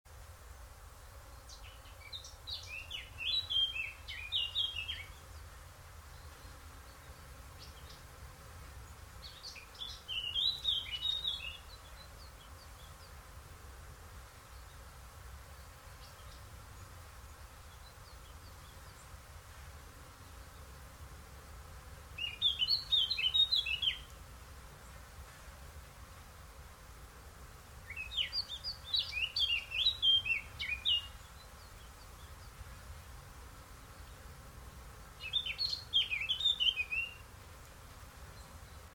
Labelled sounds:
Eurasian Blackcap (Sylvia atricapilla)
- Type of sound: song
- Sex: male
- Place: Parque Periurbano Los Villares, Córdoba, Andalucía, Spain
- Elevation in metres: 500
- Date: 2017-06-10
- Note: Grabado en un parque periurbano de bosque mixto mediterráneo formado por pinos y quercíneas. En algunos lugares hay refugios de tipo umbrío